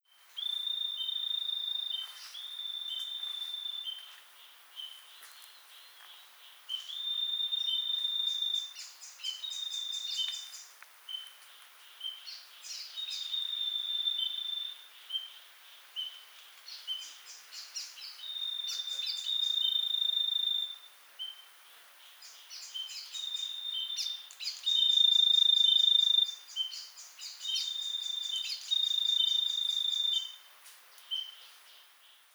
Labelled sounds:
Chestnut-throated Apalis (Apalis porphyrolaema)
- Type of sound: song
- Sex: female, male
- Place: Gatamaiyu Forest Reserve, Kiambu County, Kenya
- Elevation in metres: 2300
- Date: 2018-09-09 09:00
- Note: Two males singing/duetting with at least one female